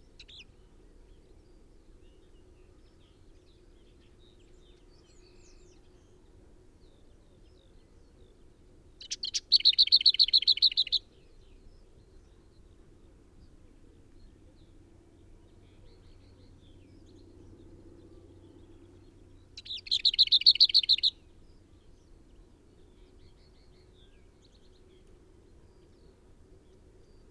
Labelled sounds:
Lesser Whitethroat (Curruca curruca)
- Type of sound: song